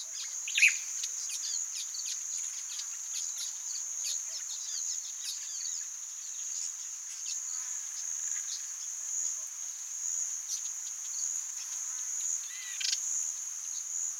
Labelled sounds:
Eastern Olivaceous Warbler (Iduna pallida)
- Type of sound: song